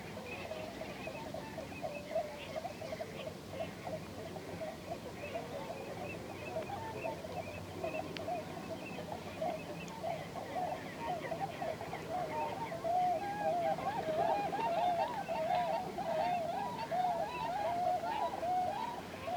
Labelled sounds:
Tundra Swan (Cygnus columbianus)
- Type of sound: song
- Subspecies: bewickii
- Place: Radonvilliers, Aube, Grand Est, France
- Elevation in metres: 140
- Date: 2022-01-01 00:30